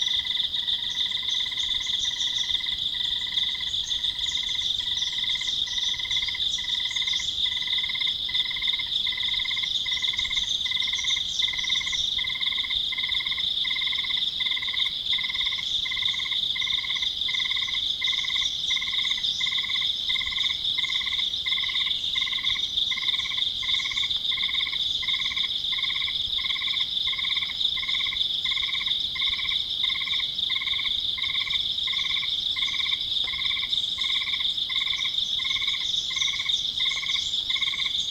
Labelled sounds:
Tatama Tapaculo (Scytalopus alvarezlopezi)
- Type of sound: song